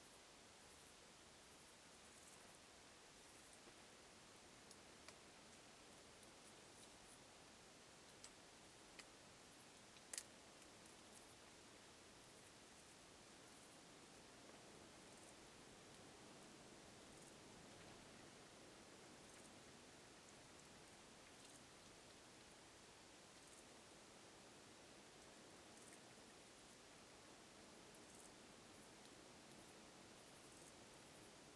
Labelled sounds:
European Nightjar (Caprimulgus europaeus)